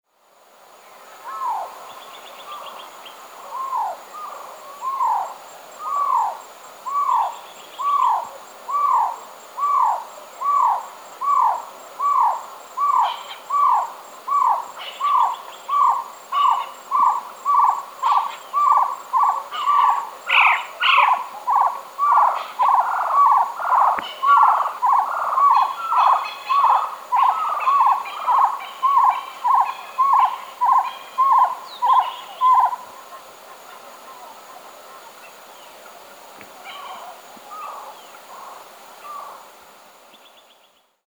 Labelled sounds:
African Barred Owlet (Glaucidium capense)
- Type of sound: song
- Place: Mjejane Private Game Reserve, Hectorspruit, Mpumalanga, South Africa
- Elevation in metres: 220
- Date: 2016-06-18 19:00
- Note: A bird calling from a dead tree in riverine woodland, just after dusk. Joined by a second bird later on in the clip in a partial duet